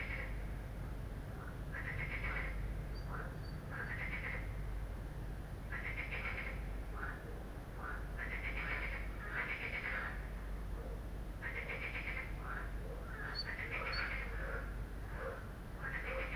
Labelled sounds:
Eurasian Coot (Fulica atra)
- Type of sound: nocturnal flight call
- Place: Bodegraven, Bodegraven-Reeuwijk, Zuid-Holland, Netherlands
- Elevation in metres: 0
- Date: 2020-05-09 01:55